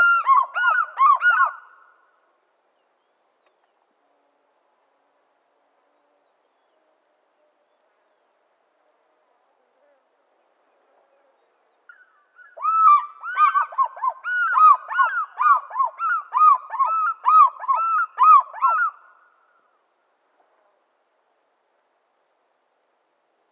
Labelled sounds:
African Fish Eagle (Haliaeetus vocifer)
- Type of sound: duet